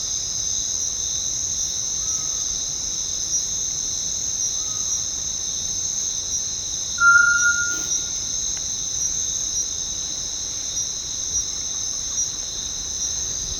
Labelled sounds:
Thicket Tinamou (Crypturellus cinnamomeus)
- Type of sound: song